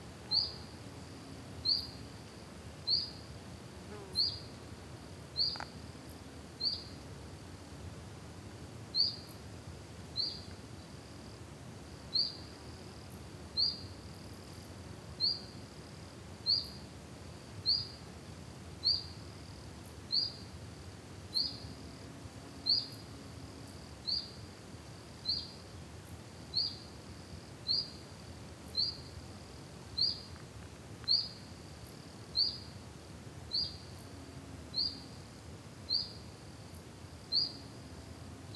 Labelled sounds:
Common Chiffchaff (Phylloscopus collybita)